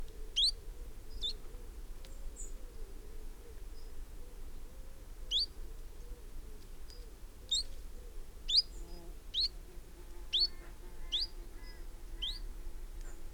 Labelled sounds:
Common Chiffchaff (Phylloscopus collybita)
- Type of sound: call, song
- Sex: male
- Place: Ryedale District (near East Lutton), North Yorkshire, England, United Kingdom
- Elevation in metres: 90
- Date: 2013-09-24 07:06
- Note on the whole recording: Chiffchaff song and call ... not filtered ... parabolic